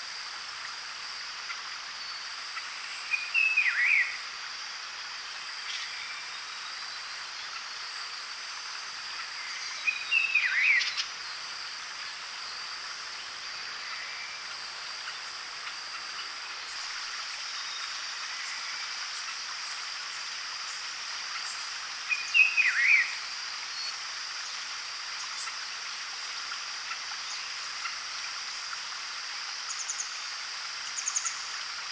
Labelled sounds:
Philippine Bulbul (Hypsipetes philippinus)
- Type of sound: song